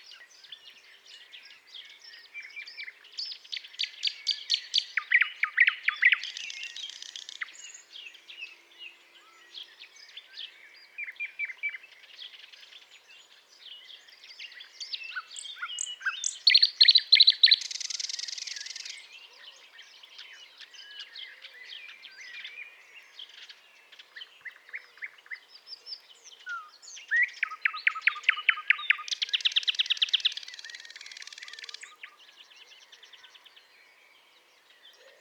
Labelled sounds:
Thrush Nightingale (Luscinia luscinia)
- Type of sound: song